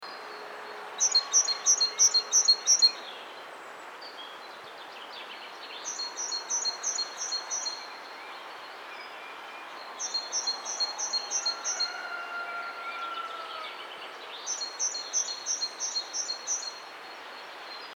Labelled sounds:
Great Tit (Parus major)
- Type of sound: song
- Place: Dwingelderveld, Drenthe, Netherlands
- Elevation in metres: 2
- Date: 2009-03-24